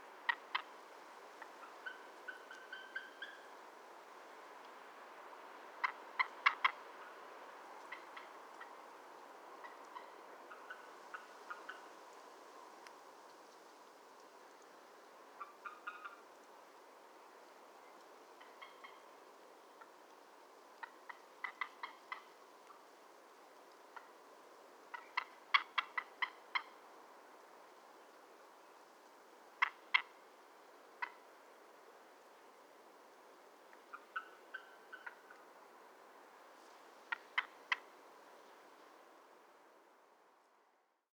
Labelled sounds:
White-tailed Eagle (Haliaeetus albicilla)
- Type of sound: alarm call